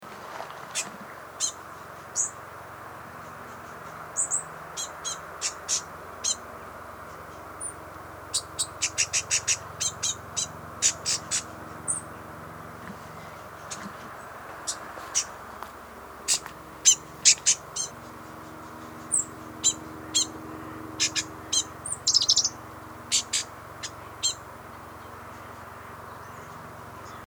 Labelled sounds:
Brown Thornbill (Acanthiza pusilla)
- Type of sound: call
- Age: adult
- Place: Bakers Beach, Tasmania, Australia
- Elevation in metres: 10
- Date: 2020-06-13 08:30